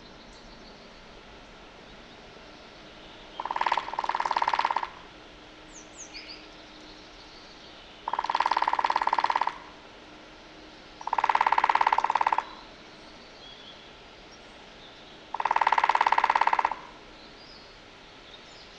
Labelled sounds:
Lesser Spotted Woodpecker (Dryobates minor)
- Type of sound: drumming